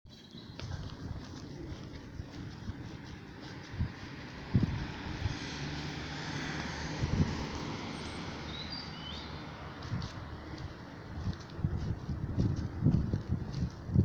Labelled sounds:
European Robin (Erithacus rubecula)
- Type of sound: call, song
- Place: Near the Leiden Centraal, Leiden, Holland, Netherlands
- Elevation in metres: 0
- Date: 2017-03-17 00:23
- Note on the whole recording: Hi, I just searched for a forum to see if some awesome bird experts can help me identify the sound of this sweet bird that I was following down a street in the Netherlands last night, and amazingly, such a thing exists. It was a little past midnight, and when I finally found the tree it was sitting under I couldn't see anything because it was dark and the tree was also very high. At some point you will hear a guy on a bike drive by asking me if I am seeing a UFO, and I just explain that there is a pretty bird sound. Anyways, hope someone has an idea! Thanks